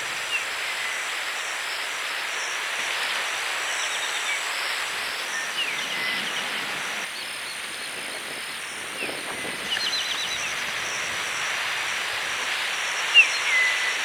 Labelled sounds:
Scarlet-headed Blackbird (Amblyramphus holosericeus)